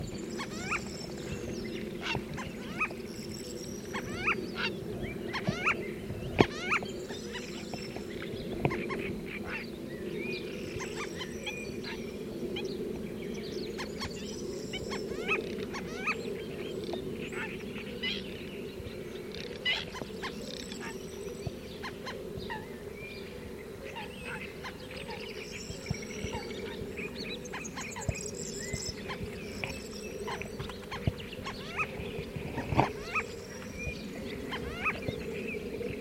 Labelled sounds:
White-tailed Lapwing (Vanellus leucurus)
- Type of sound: call
- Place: Shabla, Shabla, Dobrich Province, Bulgaria
- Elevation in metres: 0
- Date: 2022-04-22 16:00
- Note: Four birds together, mainly one calling